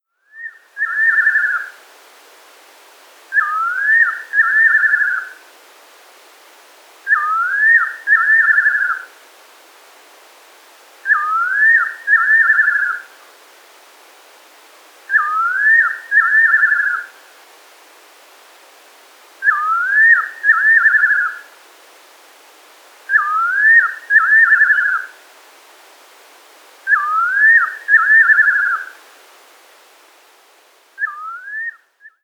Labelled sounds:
Fiery-necked Nightjar (Caprimulgus pectoralis)
- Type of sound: song
- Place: JB Marks Local Municipality, Southern DC, North West, South Africa
- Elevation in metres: 1500
- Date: 2019-09-12 05:30
- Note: Bird calling from thick bush on hillside. Wind noise reduced